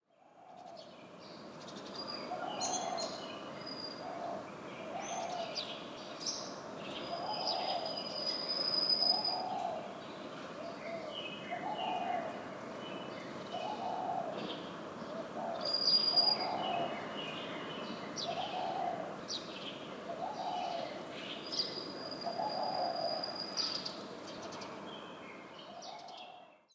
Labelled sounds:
Rufous-faced Warbler (Abroscopus albogularis)
- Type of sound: song, subsong
- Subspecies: fulvifacies
- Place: Tianlin Community, Shanghai, China
- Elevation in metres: 10
- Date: 2022-12-15 08:11